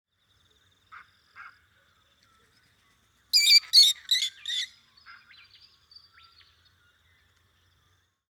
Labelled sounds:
Magpie-lark (Grallina cyanoleuca)
- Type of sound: call
- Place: Guyra, Armidale Regional Council, New South Wales, Australia
- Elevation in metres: 1300
- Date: 2022-02-19 07:00